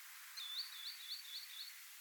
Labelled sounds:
Green Sandpiper (Tringa ochropus)
- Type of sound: flight call
- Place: Bremerhaven, Bremen, Germany
- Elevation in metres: 10
- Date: 2019-08-05 00:00